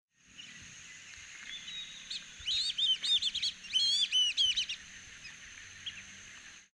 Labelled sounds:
Black-bellied Whistling Duck (Dendrocygna autumnalis)
- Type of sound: call
- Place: Mana Dulce, Cundinamarca, Colombia
- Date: 2010-01-04 18:20